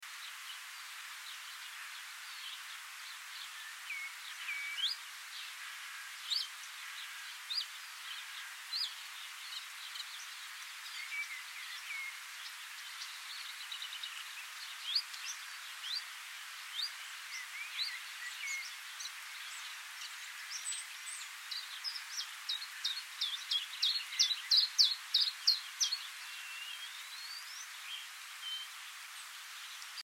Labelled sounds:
Common Chiffchaff (Phylloscopus collybita)
- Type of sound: call, song
- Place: Gemeinde Schlins (near Schlins), Feldkirch, Vorarlberg, Austria
- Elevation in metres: 500
- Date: 2020-04-10